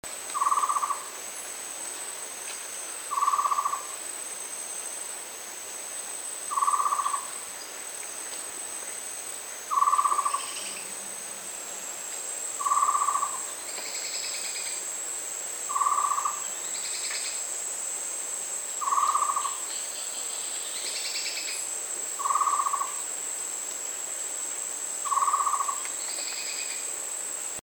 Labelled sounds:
Tapajos Antpitta (Myrmothera subcanescens)
- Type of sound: call
- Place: Cristalino Jungle Lodge, MT, Brazil
- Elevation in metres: 260
- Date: 2003-04-06 09:53
- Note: terra firme forest with bamboo